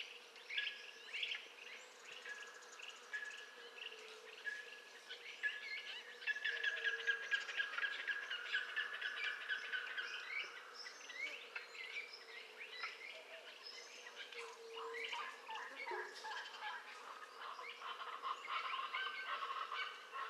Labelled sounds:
Rufous-bellied Chachalaca (Ortalis wagleri)
- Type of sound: call